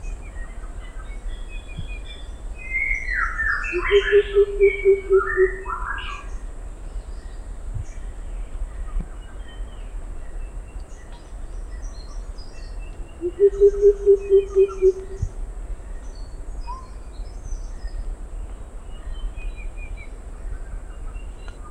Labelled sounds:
Greater Coucal (Centropus sinensis)
- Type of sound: song
- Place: Kaeng Krachan National Park, Ban Krang, KM 15-18, Phetchaburi, Thailand
- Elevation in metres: 320
- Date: 2019-05-19 08:30